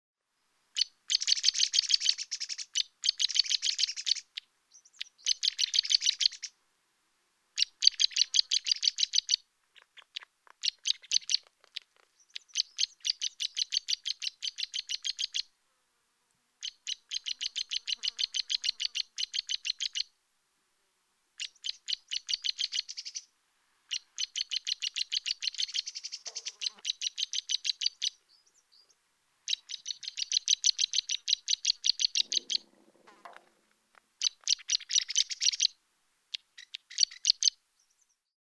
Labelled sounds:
Karoo Prinia (Prinia maculosa)
- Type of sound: song
- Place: P2250, Tangua, Western Cape, South Africa
- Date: 2017-09-19 10:00